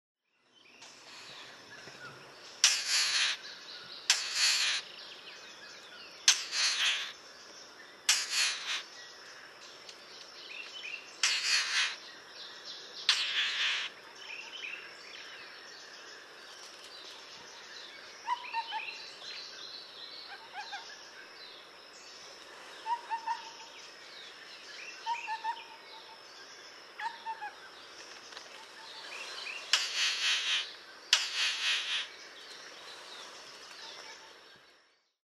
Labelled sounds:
Southern Boubou (Laniarius ferrugineus)
- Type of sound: call
- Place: Oribi gorge, Kwazulu-Natal, South Africa
- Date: 2014-10-31 07:00